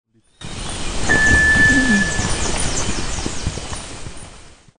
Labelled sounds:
Black Solitaire (Entomodestes coracinus)
- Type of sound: song
- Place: PNN Tatamá - Cerro Montezuma, Colombia
- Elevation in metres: 1600
- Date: 2020-02-22 07:00